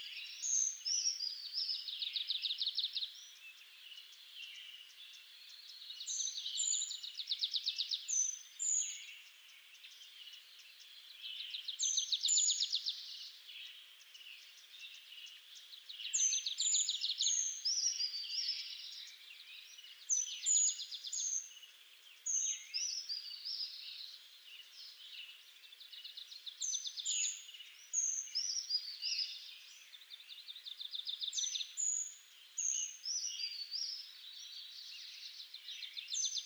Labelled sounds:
Brown Creeper (Certhia americana)
- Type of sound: song